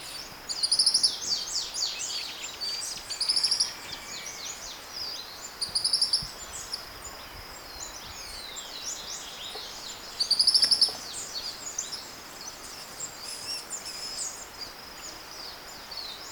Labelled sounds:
Tropical Kingbird (Tyrannus melancholicus)
- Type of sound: song
- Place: Bosque La Meseta, Vereda San José de Suaita, Suaita, Santander, Colombia
- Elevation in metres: 1800
- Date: 2014-07-03 10:10
- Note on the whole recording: Reference: 1846A